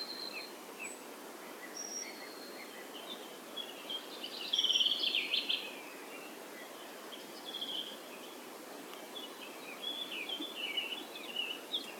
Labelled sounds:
Eurasian Blue Tit (Cyanistes caeruleus)